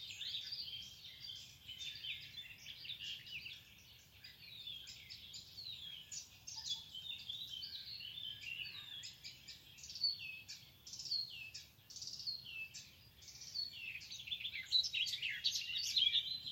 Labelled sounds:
Blyth's Reed Warbler (Acrocephalus dumetorum)
- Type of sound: song